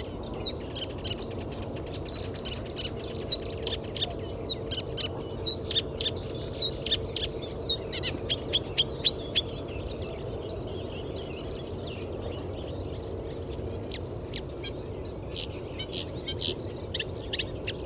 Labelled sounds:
African Reed Warbler (Acrocephalus baeticatus)
- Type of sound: song